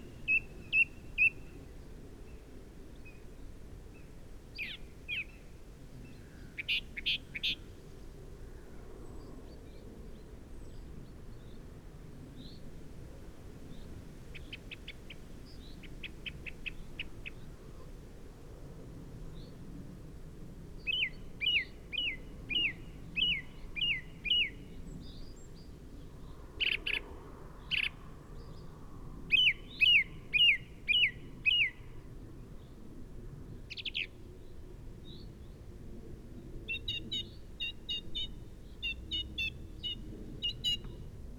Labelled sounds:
Song Thrush (Turdus philomelos)
- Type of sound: song